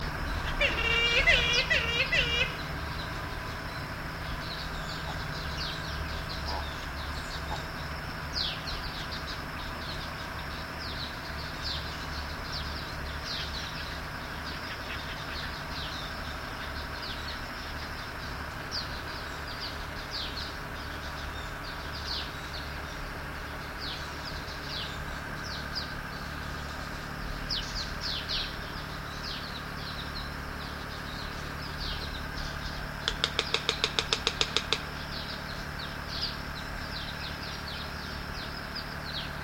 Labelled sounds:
Christmas Frigatebird (Fregata andrewsi)
- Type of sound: call
- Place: Christmas Island, Australia
- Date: 1999-05-15
- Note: Previously published on AVoCet as AV5125. Certainty: 100%. ID determined by: seen. GPS: GeoHack